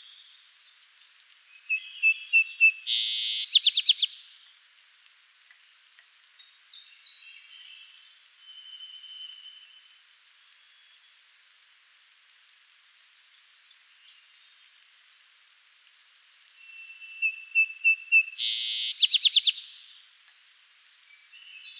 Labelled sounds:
Song Sparrow (Melospiza melodia)
- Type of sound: song